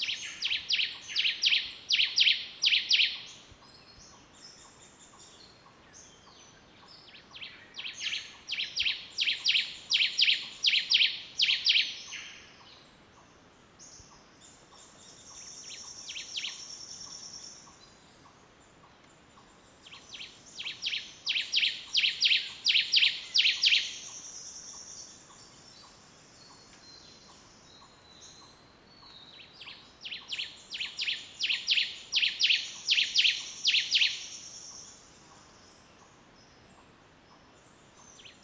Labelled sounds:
Evergreen Forest Warbler (Bradypterus lopezi)
- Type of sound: song